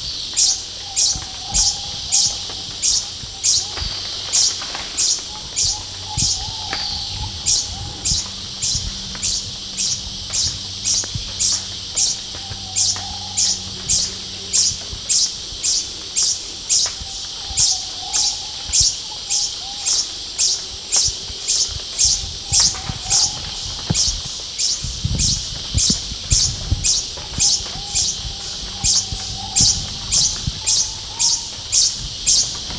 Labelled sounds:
Long-billed Hermit (Phaethornis longirostris)
- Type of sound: song